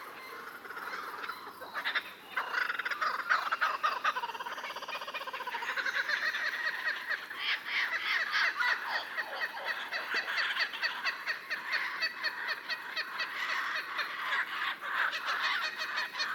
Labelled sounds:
Laughing Kookaburra (Dacelo novaeguineae)
- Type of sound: call